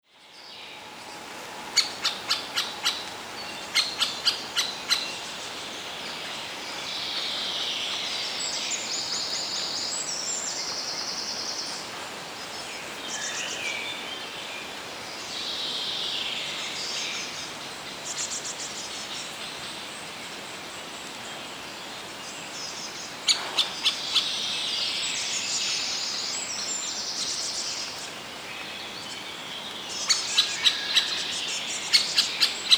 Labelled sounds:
Great Spotted Woodpecker (Dendrocopos major)
- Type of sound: call
- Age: juvenile
- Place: Naturpark Stromberg-Heuchelberg, Baden-Württemberg, Germany
- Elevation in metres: 320
- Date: 2015-05-31
- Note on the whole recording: Slowly climbing up a deciduous tree. Mixed forest, morning